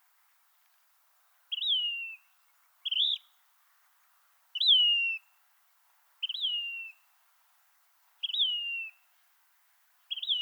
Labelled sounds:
Say's Phoebe (Sayornis saya)
- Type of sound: song